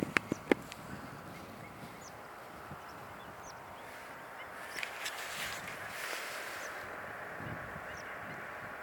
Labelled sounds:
Buff-bellied Pipit (Anthus rubescens)
- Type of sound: flight call
- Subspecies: japonicus
- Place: Larnaca Sewage Works, Cyprus
- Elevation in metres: 0
- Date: 2013-03-19 07:02